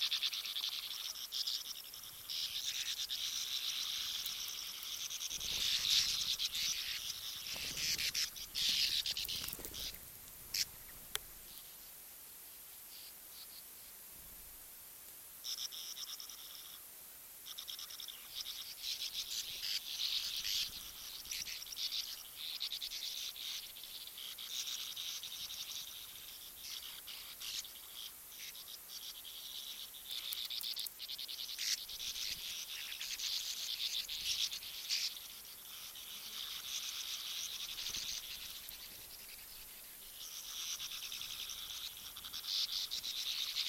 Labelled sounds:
Sand Martin (Riparia riparia)